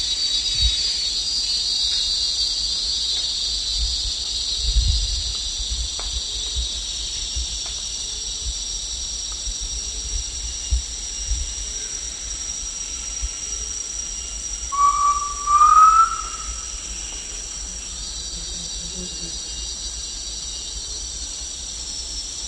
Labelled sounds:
Bornean Peacock-Pheasant (Polyplectron schleiermacheri)
- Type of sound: song